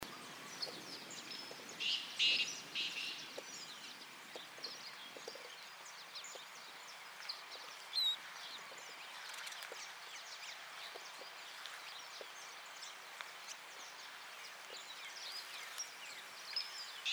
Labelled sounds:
Black Francolin (Francolinus francolinus)
- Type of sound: song
- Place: North Kona (near Kailua-Kona), Hawaii County, Hawaii, United States
- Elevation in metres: 650
- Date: 2014-04-13 09:30
- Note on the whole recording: Natural song from unseen bird in grassy gully with some Eucalypts around beside golf course